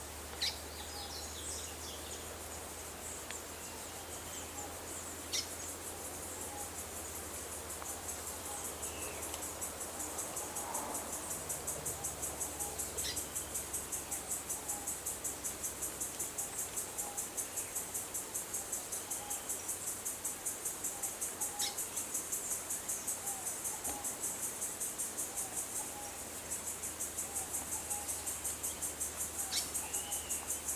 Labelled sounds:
Red-cowled Cardinal (Paroaria dominicana)
- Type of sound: call
- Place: Monte Alto, São Paulo, Brazil
- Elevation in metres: 550
- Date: 2022-04-09 10:34